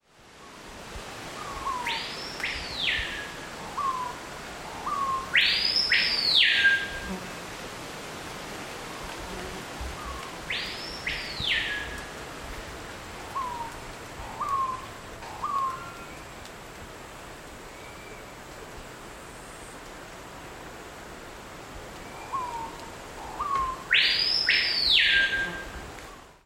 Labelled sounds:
Screaming Piha (Lipaugus vociferans)
- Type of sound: song
- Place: Rio Grande forest reserve, Bolívar, Venezuela
- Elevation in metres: 160
- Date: 2008-02-02 00:00